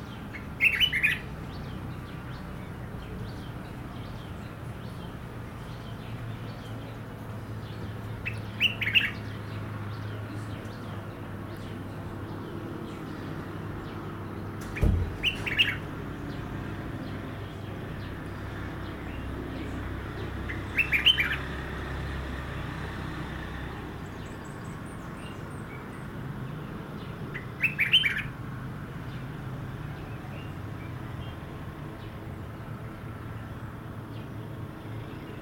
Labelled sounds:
Dark-capped Bulbul (Pycnonotus tricolor)
- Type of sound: song